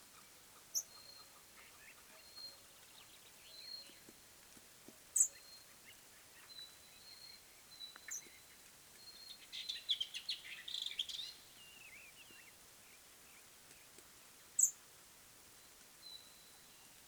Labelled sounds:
Common Blackbird (Turdus merula)
- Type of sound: call